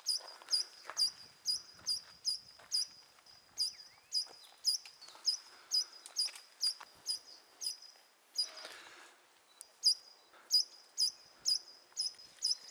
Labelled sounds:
Arabian Babbler (Argya squamiceps)
- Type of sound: alarm call, call
- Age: adult
- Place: Dana, Bsaira District, Tafilah Governorate, Jordan
- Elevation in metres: 1000
- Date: 2023-04-06 16:00